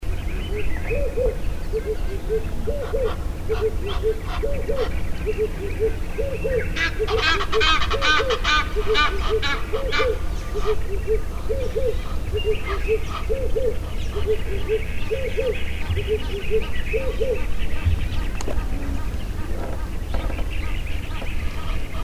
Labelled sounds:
Red-eyed Dove (Streptopelia semitorquata)
- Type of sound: call
- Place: South Luangwa National Park Wamilombe, Zambia
- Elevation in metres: 510
- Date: 2007-07-13 07:00